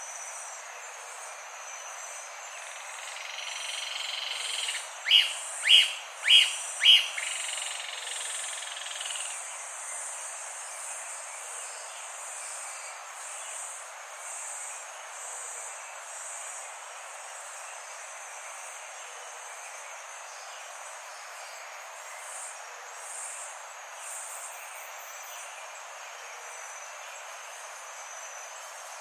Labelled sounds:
Pale-browed Treehunter (Cichlocolaptes leucophrus)
- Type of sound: song
- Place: Red Trail, Reserva Ecologica Guapiaçu, RJ, Brazil
- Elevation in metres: 500
- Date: 2015-11-29 06:10